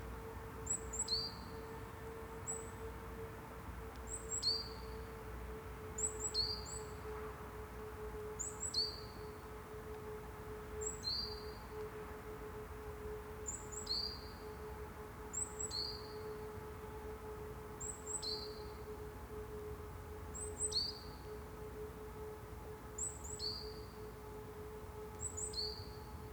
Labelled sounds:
Great Tit (Parus major)
- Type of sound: call
- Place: Naturpark Stromberg-Heuchelberg, Baden-Württemberg, Germany
- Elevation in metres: 400
- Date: 2016-02-05